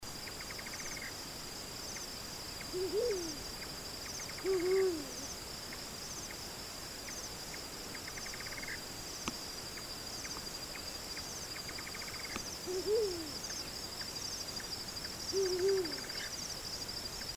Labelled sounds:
Indian Eagle-Owl (Bubo bengalensis)
- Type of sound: call
- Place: saldi poad amreli gujarat india, India
- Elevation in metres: 100
- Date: 2014-04-20 12:30